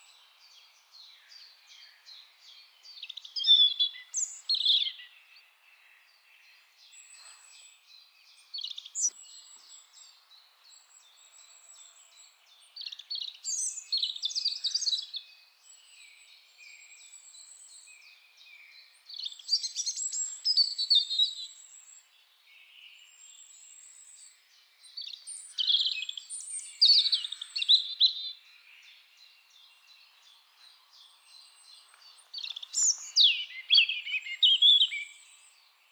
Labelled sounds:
European Robin (Erithacus rubecula)
- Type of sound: song